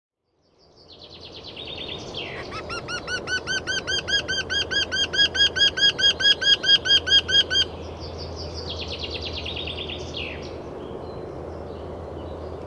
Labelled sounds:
Eurasian Wryneck (Jynx torquilla)
- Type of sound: song
- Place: Viernheimer Heide, Germany
- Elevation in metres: 98
- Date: 2010-04-29 13:00
- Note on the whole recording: The neighbour of XC 49891, singing on its own territory